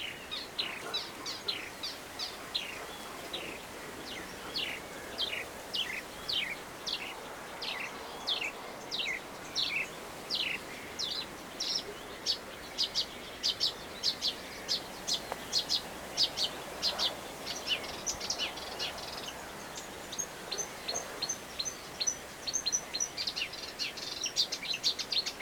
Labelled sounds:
Marsh Warbler (Acrocephalus palustris)
- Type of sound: song